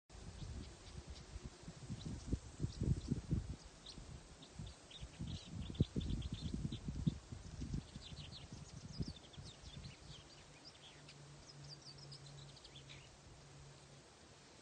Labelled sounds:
Red-backed Shrike (Lanius collurio)
- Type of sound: song
- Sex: male
- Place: Strängnäs Municipality, Södermanlands län, Sweden
- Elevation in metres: 10
- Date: 2018-07-31 15:00